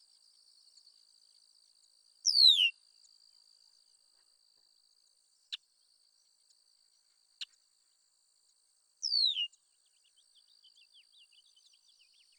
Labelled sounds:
Red-winged Blackbird (Agelaius phoeniceus)
- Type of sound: call